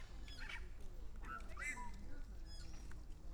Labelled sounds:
Red-rumped Cacique (Cacicus haemorrhous)
- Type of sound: song
- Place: Iguazú, Misiones, Argentina
- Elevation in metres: 220
- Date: 2017-12-16 10:30
- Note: spotted just by the water falls